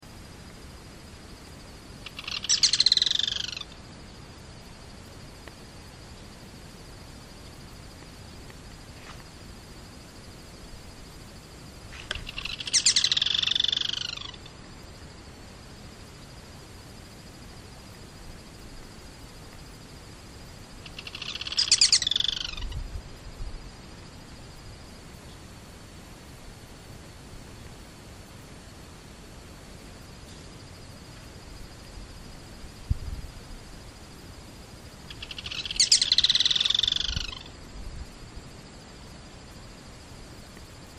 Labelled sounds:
Yellow-chinned Spinetail (Certhiaxis cinnamomeus)
- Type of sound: call
- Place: Banhado do Maçarico region, Rio Grande, Rio Grande do Sul, Brazil
- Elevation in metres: 2
- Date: 2011-07-11 10:00